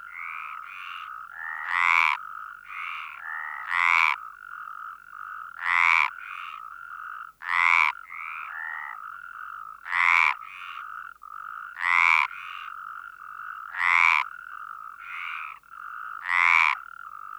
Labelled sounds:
Mediterranean Tree Frog (Hyla meridionalis)
- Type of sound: advertisement call